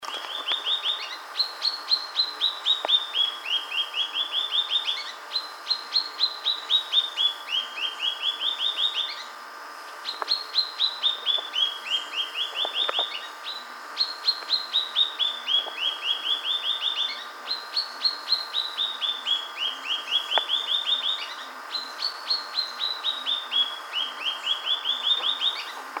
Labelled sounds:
Scaly-throated Leaftosser (Sclerurus guatemalensis)
- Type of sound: song
- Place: Rio Bravo Research Area, Orange Walk Dist., Belize
- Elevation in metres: 100
- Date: 1994-02-26
- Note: Song probably after playback